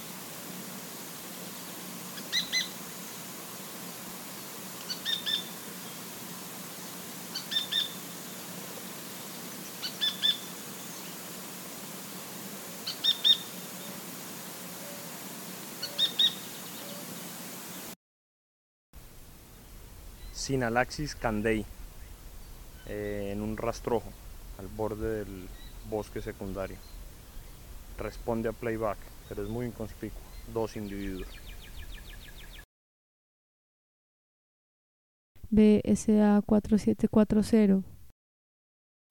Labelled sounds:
White-whiskered Spinetail (Synallaxis candei)